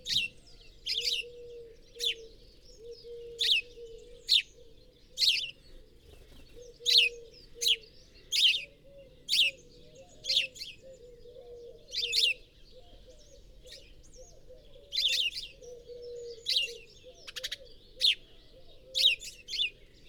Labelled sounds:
House Sparrow (Passer domesticus)
- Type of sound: call